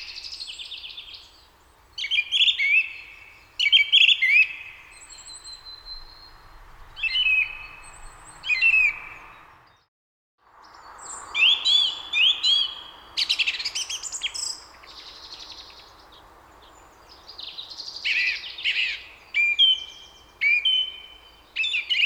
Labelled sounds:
Song Thrush (Turdus philomelos)
- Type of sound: song